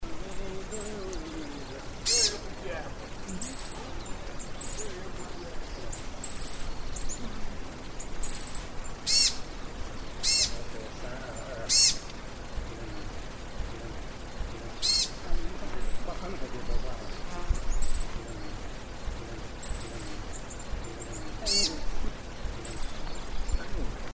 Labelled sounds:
Yellow-bellied Tit (Pardaliparus venustulus)
- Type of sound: call
- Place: Lingshan Scenic Area, Beijing, China
- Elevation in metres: 1500
- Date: 2022-06-25 18:52